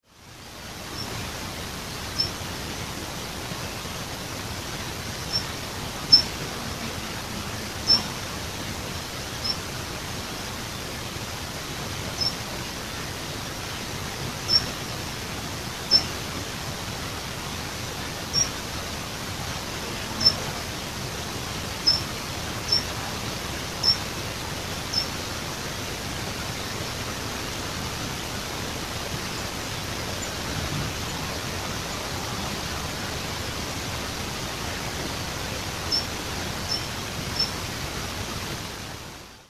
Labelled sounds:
Short-toed Treecreeper (Certhia brachydactyla)
- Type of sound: call
- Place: Slivata, Strelcha, Pazardzhik Province, Bulgaria
- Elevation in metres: 700
- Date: 2015-09-18 17:32